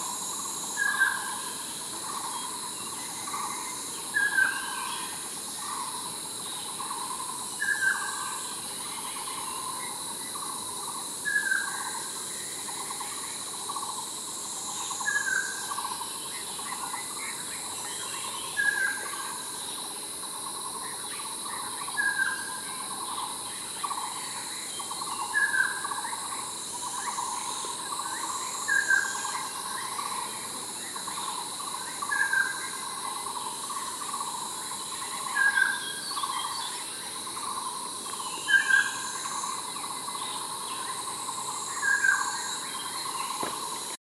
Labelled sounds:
Black-necklaced Scimitar Babbler (Erythrogenys erythrocnemis)
- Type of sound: song
- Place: Zhongliao Township, Taiwan
- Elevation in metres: 600
- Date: 2020-05-15 08:00